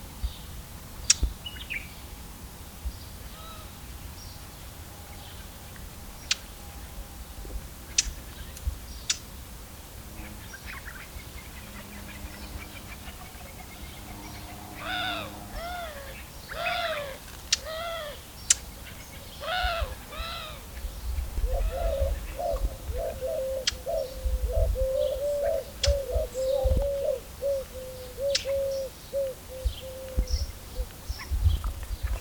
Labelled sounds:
Lesser Whitethroat (Curruca curruca)
- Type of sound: call